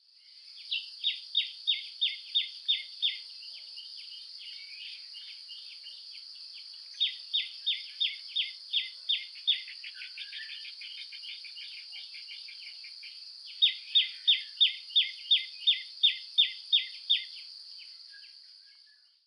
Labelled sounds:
Common Tailorbird (Orthotomus sutorius)
- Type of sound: song
- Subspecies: maculicollis
- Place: Ban Na Khouay, Vientiane Prefecture, Laos
- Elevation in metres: 170
- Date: 2022-05-07 07:45